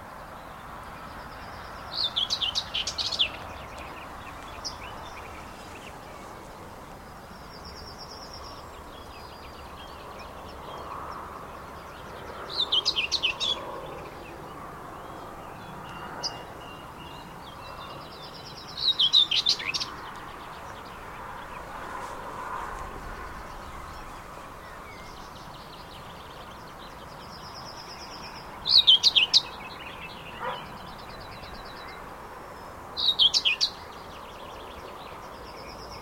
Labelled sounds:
Common Whitethroat (Curruca communis)
- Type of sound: song